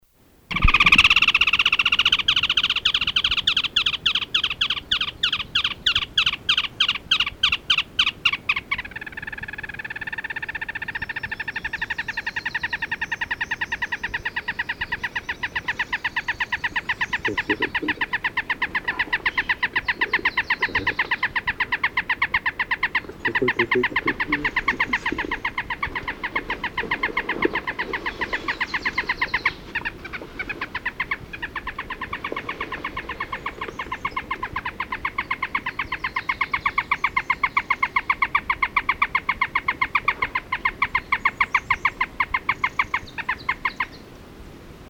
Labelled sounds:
Ash-colored Tapaculo (Myornis senilis)
- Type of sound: low trill
- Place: Loja: Cajanuma, Ecuador
- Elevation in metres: 2750
- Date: 1991-12-10 06:45